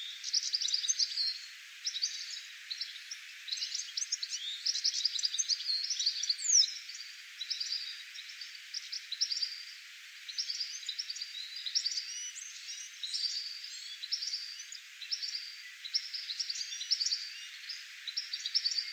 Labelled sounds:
European Goldfinch (Carduelis carduelis)
- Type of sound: song